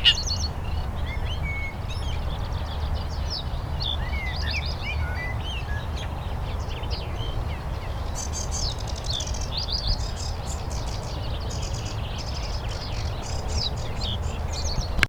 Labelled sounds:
Great Reed Warbler (Acrocephalus arundinaceus)
- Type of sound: song